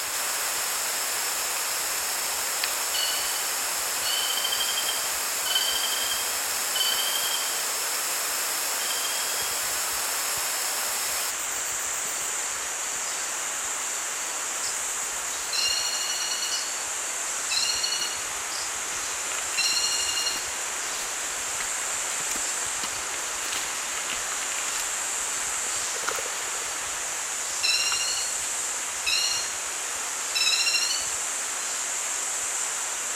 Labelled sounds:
Crimson-backed Flameback (Chrysocolaptes stricklandi)
- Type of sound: call
- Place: Sinharaja Rain forest, Waddagala, Kalawana (near Weddagala), Ratnapura, Sabaragamuwa Province, Sri Lanka
- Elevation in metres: 340
- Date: 2007-03-03 11:45
- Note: Two birds in middle storey of dense forest along access road to Sinharaja WHS. Including wingbeats